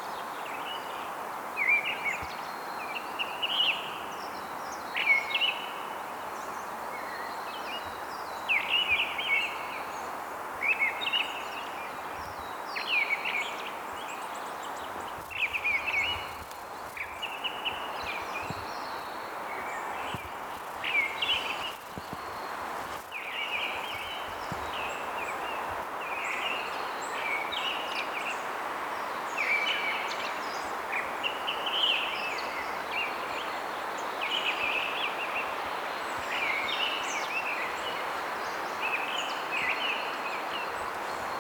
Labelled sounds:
Mistle Thrush (Turdus viscivorus)
- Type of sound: song